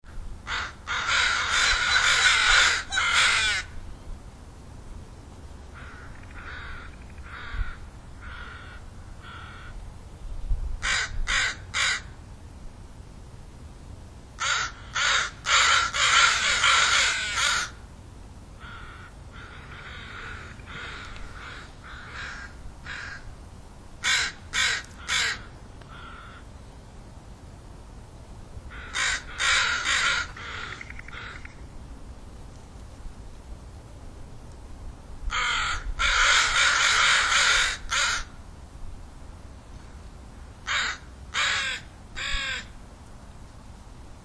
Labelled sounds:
American Crow (Corvus brachyrhynchos)
- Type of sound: call
- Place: Christmas Hill, Victoria, Vancouver Island, British Columbia, Canada
- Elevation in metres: 60
- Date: 2011-07-09 06:00
- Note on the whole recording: Includes many rattles, for example at 1:35, and high yelps, such as at 0:01